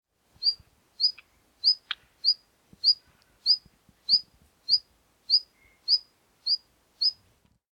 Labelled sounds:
Red-flanked Bluetail (Tarsiger cyanurus)
- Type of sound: call
- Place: Muraviovka Park, Russian Federation
- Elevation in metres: 120
- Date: 2016-04-21 05:00